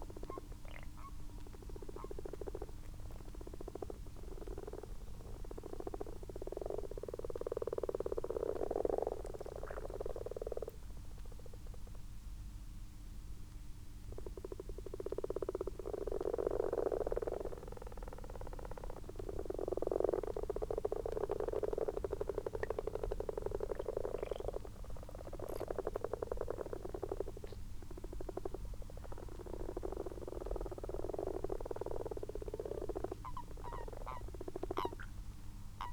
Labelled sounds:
Common Frog (Rana temporaria)
- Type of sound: advertisement call